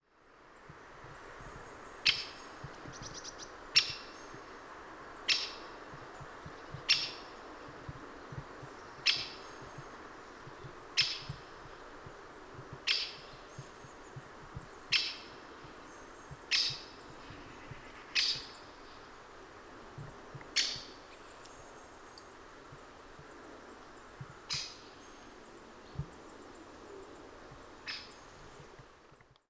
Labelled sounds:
Great Spotted Woodpecker (Dendrocopos major)
- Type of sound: call
- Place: Oxsta, Sundsvall, Västernorrlands län, Sweden
- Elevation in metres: 20
- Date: 2021-08-06 05:30